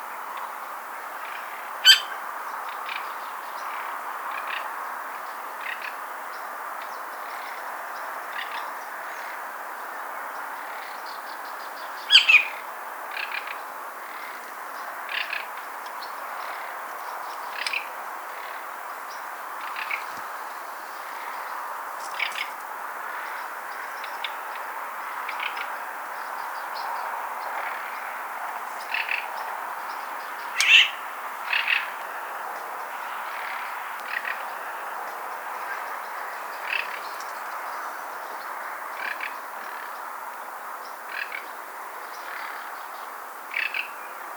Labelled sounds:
Eurasian Golden Oriole (Oriolus oriolus)
- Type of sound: alarm call
- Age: juvenile
- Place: Alt Empordà (near Castelló d'Empúries), Girona, Catalunya, Spain
- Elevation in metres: 0
- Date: 2019-08-16 08:16
- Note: This was a female or a juvenile bird. I think it was a juvenile but not sure